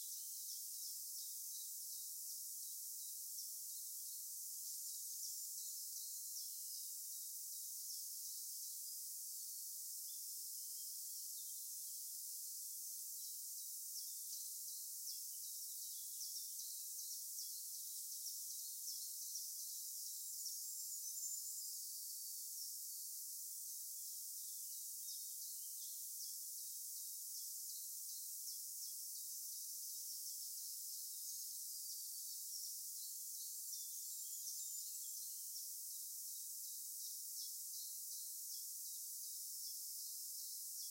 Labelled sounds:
Goldcrest (Regulus regulus)
- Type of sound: song